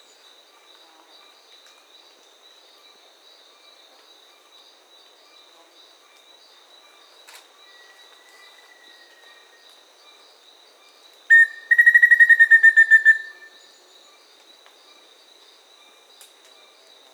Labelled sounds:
Black-faced Antthrush (Formicarius analis)
- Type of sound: song